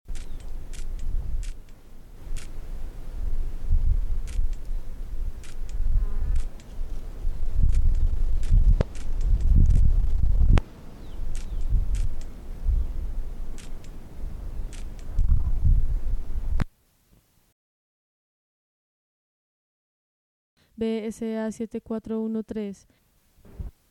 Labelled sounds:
Purple-backed Thornbill (Ramphomicron microrhynchum)